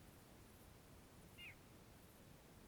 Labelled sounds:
Little Bittern (Ixobrychus minutus)
- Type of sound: nocturnal flight call
- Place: Gmina Góra (near Nowa Wioska), Góra County, Lower Silesian Voivodeship, Poland
- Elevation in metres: 80
- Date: 2021-09-05 21:57